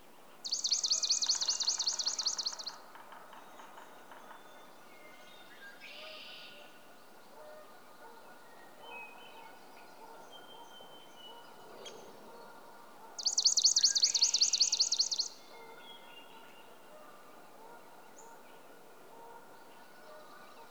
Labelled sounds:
Swamp Sparrow (Melospiza georgiana)
- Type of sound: song